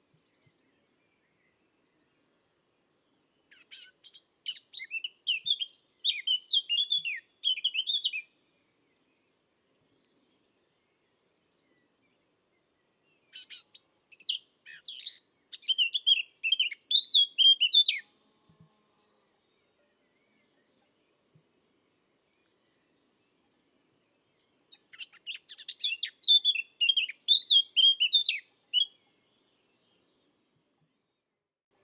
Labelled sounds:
Eurasian Blackcap (Sylvia atricapilla)
- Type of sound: song